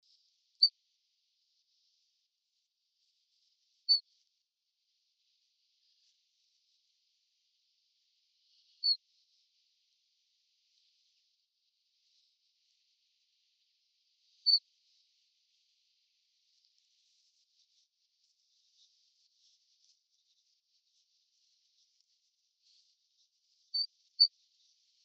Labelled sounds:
Common Chiffchaff (Phylloscopus collybita)
- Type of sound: Call, call
- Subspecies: tristis
- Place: Hel, Puck County, Pomeranian Voivodeship, Poland
- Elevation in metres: 0
- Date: 2021-10-24 12:00